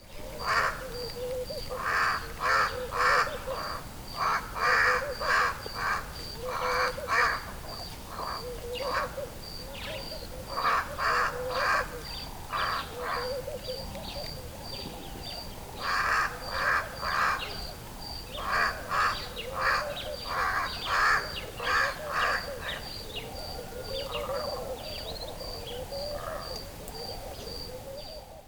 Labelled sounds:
Cape Crow (Corvus capensis)
- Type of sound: call
- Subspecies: capensis
- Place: Malealea area, Mafeteng, Lesotho
- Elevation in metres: 1800
- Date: 2014-02-22 07:00